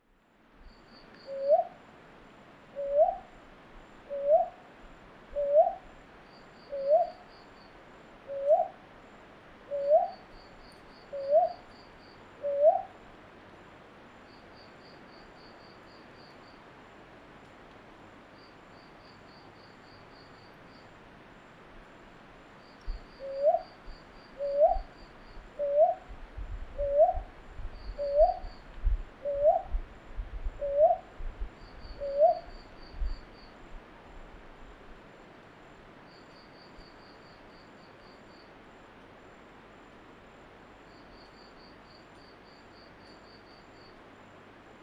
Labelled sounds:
Brown Hawk-Owl (Ninox scutulata)
- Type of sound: song
- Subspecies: burmanica
- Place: Nam Pien Yorla Pa, Phou Khao Khouay NP, Vientiane Prefecture, Laos
- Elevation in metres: 460
- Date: 2024-02-18 06:00